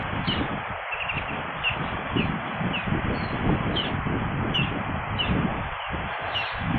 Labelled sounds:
Ruddy Turnstone (Arenaria interpres)
- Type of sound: call, flight call
- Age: adult
- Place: Arrondissement de Brest (near Ushant), Finistere, Brittany, France
- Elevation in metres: 20
- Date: 2021-10-24 17:30